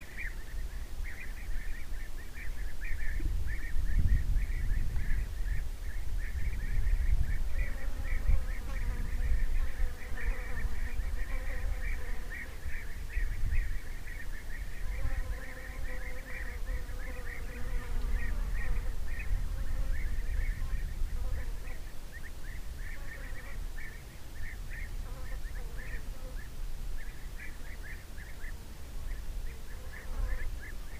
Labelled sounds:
European Bee-eater (Merops apiaster)
- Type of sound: flight call
- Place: Sierra de Segura, Jaén, Andalusia, Spain
- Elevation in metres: 1400
- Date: 2019-08-30 11:00